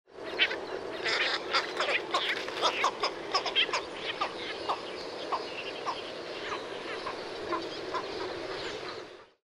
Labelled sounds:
Indian Pond Heron (Ardeola grayii)
- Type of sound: call
- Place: Tissamaharama area, Sri Lanka
- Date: 2016-03-25 16:00
- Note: Two birds chasing one another